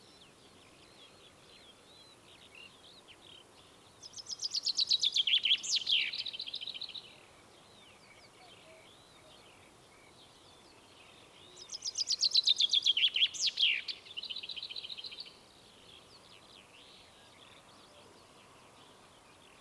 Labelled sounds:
Common Chaffinch (Fringilla coelebs)
- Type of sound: song
- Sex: male
- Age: adult
- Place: Gmina Krypno (near Góra), Powiat moniecki, Podlaskie, Poland
- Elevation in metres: 110
- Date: 2022-07-08 06:20
- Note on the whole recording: Holliday cottages in a village adjacent to Narew river. Bird singing from a tree top. Left recorder Zoom H5+Sennheiser MKE600. No edit